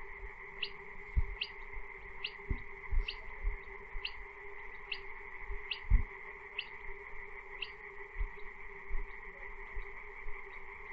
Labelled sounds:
Spotted Crake (Porzana porzana)
- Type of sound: song